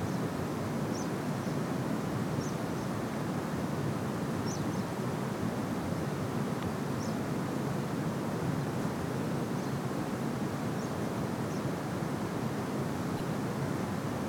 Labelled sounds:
Pallas's Reed Bunting (Emberiza pallasi)
- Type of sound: alarm call